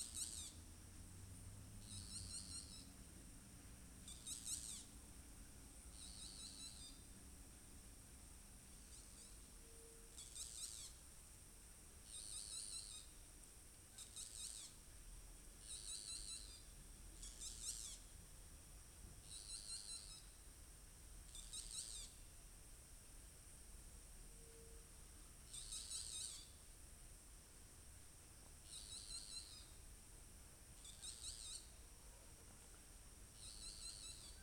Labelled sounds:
Boat-billed Flycatcher (Megarynchus pitangua)
- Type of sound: song